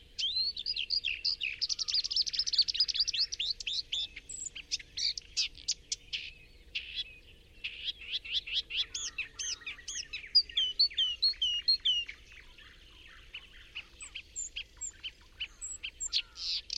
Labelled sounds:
Marsh Warbler (Acrocephalus palustris)
- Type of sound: song